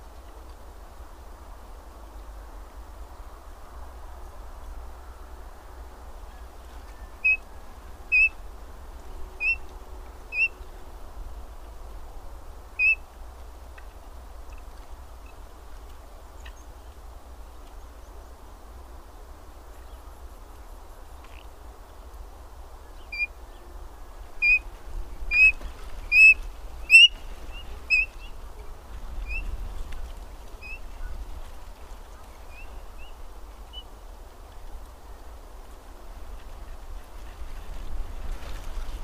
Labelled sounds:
Black-winged Kite (Elanus caeruleus)